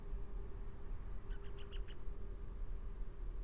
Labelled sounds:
Ring Ouzel (Turdus torquatus)
- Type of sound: nocturnal flight call
- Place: Great Britain, North Yorkshire, England, United Kingdom
- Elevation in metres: 30
- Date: 2020-06-15 01:00